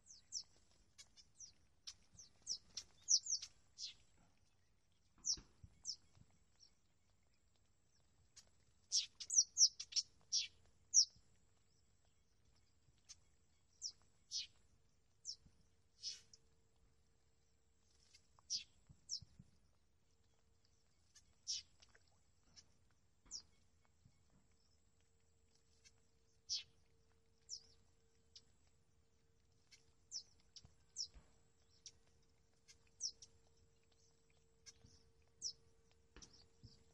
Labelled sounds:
Black-headed Weaver (Ploceus melanocephalus)